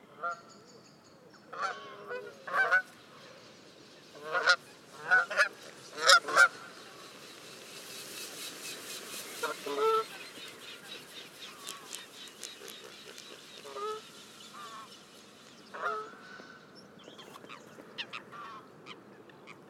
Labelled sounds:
Canada Goose (Branta canadensis)
- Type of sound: call, flight call
- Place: Chelmsford (near Downham), Essex, England, United Kingdom
- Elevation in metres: 50
- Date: 2021-10-03 07:30